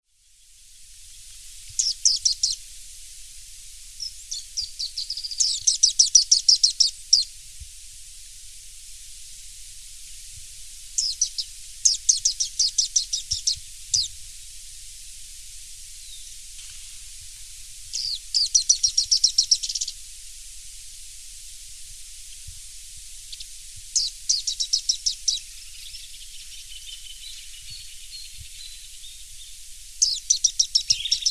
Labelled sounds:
Short-billed Canastero (Asthenes baeri)
- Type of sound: song
- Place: San Jose de Las Salinas, Cordoba, Argentina
- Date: 2007-03-06